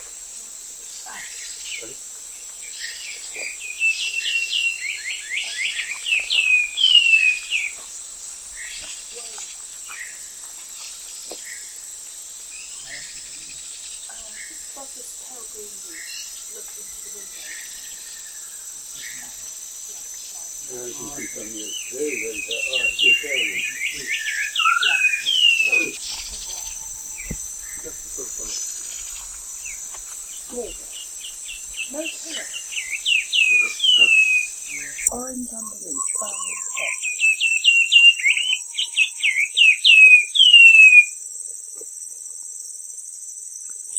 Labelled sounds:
Short-tailed Babbler (Pellorneum malaccense)
- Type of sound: song
- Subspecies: poliogenis
- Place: Borneo Rainforest Lodge, Danum Valley, Sabah, Borneo, Malaysia
- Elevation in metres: 170
- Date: 2015-01-15 10:00
- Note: lots of bug noise